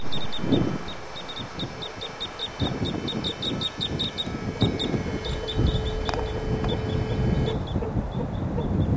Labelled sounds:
Red Crossbill (Loxia curvirostra)
- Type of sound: flight call
- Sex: male
- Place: Dawson Saddle, San Gabriel Mountains, Los Angeles County, California, United States
- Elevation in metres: 2400
- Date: 2015-04-24 11:24
- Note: Type 2 flight calls by two red crossbills that were initially perched atop a white fir. The birds flew off during the recording. Habitat: open forest with white fir, lodgepole pine, sugar pine, and Jeffrey pine. Engine sounds from a Toyota Prius are also audible. I made the recording through the open window of the car after turning off the engine, but Prius engines make noise for a number of seconds and they are rather loud in this recording. The primary purpose of the recording was to document the flight call type. Equipment: Olympus LS-10 and a Sennheiser MKE-400 microphone. Modifications to the file: cropped